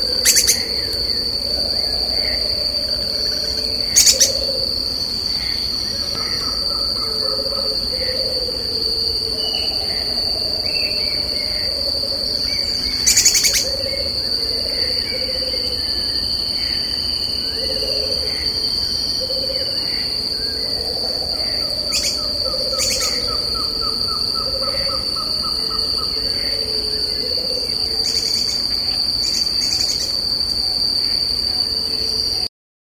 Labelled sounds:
White-throated Spadebill (Platyrinchus mystaceus)
- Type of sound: call